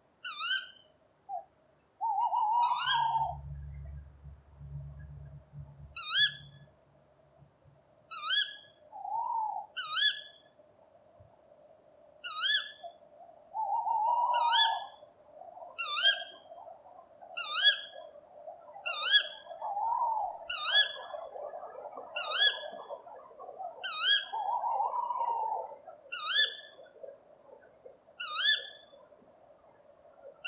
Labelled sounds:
Tawny Owl (Strix aluco)